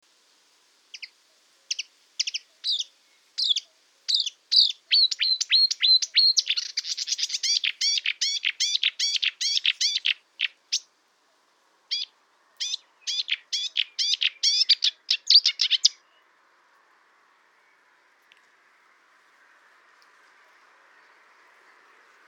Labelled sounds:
Marsh Warbler (Acrocephalus palustris)
- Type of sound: song
- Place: De Fonteintjes (East), Blankenberge, West-Vlaanderen, Belgium
- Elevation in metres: 10
- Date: 2020-06-10